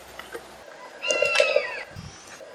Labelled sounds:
Black Caracara (Daptrius ater)
- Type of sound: call, flight call
- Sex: female, male
- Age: adult
- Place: Sinop, Ponte do rio Teles Pires, Mato Grosso, Brazil
- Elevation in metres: 320
- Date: 2022-09-19 16:08
- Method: in the hand